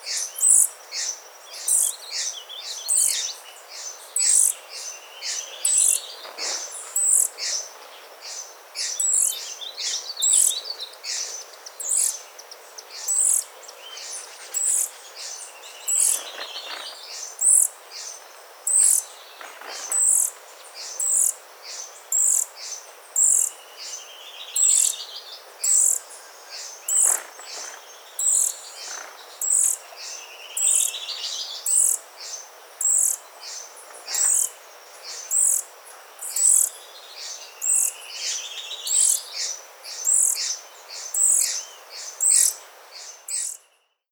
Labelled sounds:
Velvet-purple Coronet (Boissonneaua jardini)
- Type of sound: song